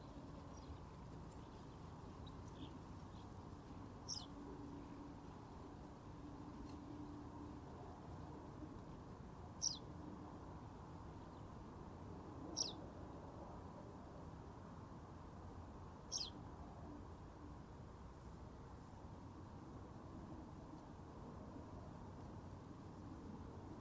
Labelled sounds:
Tawny Pipit (Anthus campestris)
- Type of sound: flight call
- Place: Estreux, Nord, Hauts-de-France, France
- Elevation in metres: 70
- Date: 2019-09-21 08:35